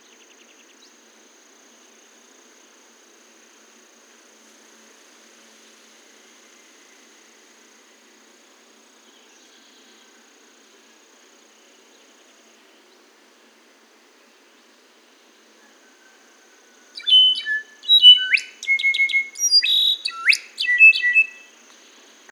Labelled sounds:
Slate-colored Solitaire (Myadestes unicolor)
- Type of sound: song